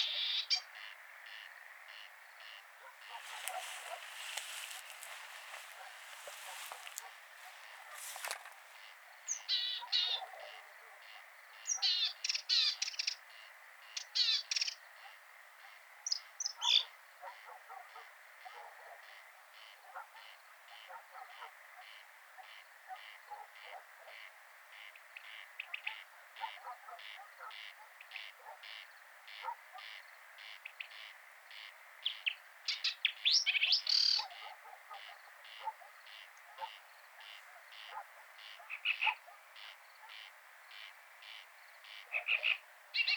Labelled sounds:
Marsh Warbler (Acrocephalus palustris)
- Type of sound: song